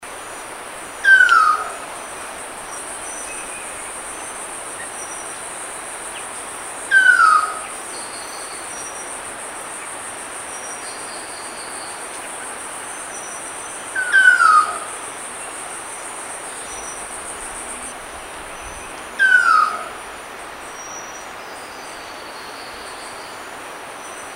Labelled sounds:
Red-breasted Coua (Coua serriana)
- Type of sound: song
- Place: Chez Arol, Masoala NP, Madagascar
- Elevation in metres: 200
- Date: 2013-12-07 09:30